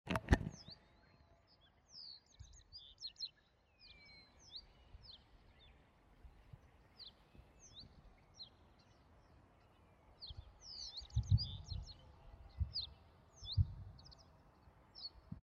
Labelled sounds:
Common Reed Bunting (Emberiza schoeniclus)
- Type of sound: call, song
- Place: Gmina Goczałkowice-Zdrój, pszczyński, śląskie, Poland
- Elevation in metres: 240
- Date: 2016-03-16 09:00